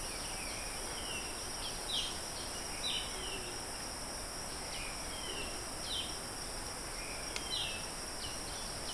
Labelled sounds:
Solomons Cuckooshrike (Edolisoma holopolium)
- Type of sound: call
- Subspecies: pygmaeum
- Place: New Georgia Group, Western Province, Solomon Islands
- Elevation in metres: 900
- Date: 2015-10-15 10:00